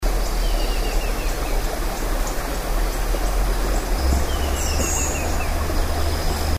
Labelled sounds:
Little Bronze Cuckoo (Chrysococcyx minutillus)
- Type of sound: song
- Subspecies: jungei
- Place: Sulawesi, Lore Lindu, Danau Tambing, Indonesia
- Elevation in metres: 1700
- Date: 2011-08-11 15:05
- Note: Faint recording. According to some literature, this is Chrysococcyx russatus jungei